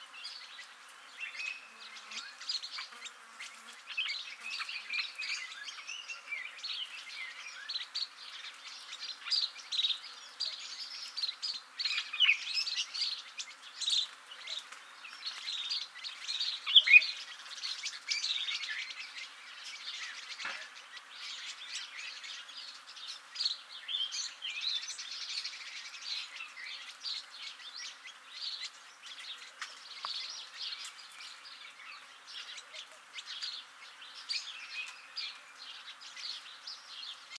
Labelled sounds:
Orange River White-eye (Zosterops pallidus)
- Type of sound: call